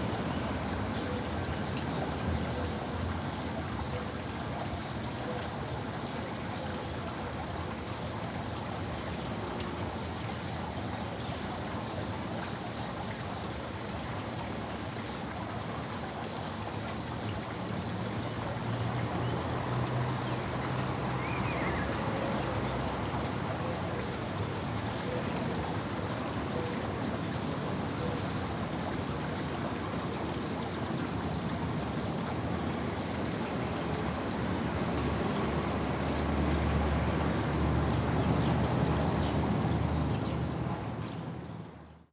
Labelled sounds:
Common Swift (Apus apus)
- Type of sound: flight call